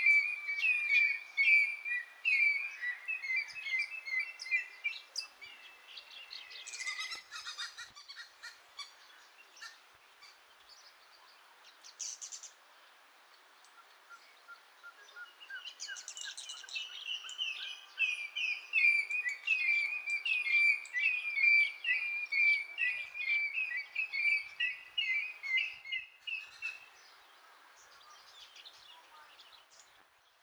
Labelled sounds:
African Grey Hornbill (Lophoceros nasutus)
- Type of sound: song